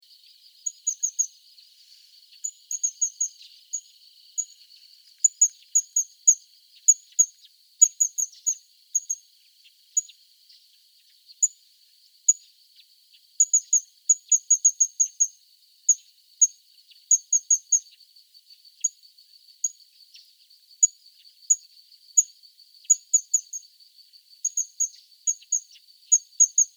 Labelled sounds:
Black-throated Sparrow (Amphispiza bilineata)
- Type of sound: vesper calling
- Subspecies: deserticola
- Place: Leslie Canyon National Wildlife Refuge, Cochise County, Arizona, United States
- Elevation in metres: 1400
- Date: 2020-09-20 18:41